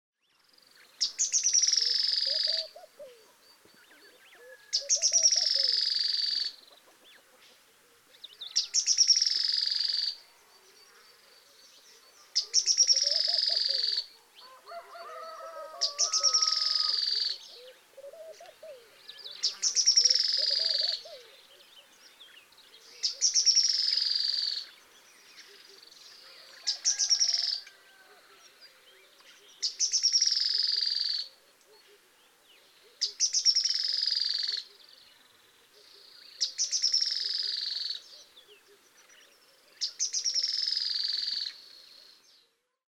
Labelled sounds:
Namaqua Warbler (Phragmacia substriata)
- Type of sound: song
- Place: Tangua river bridge south of Calvinia, Northern Cape, South Africa
- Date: 2017-09-19 15:00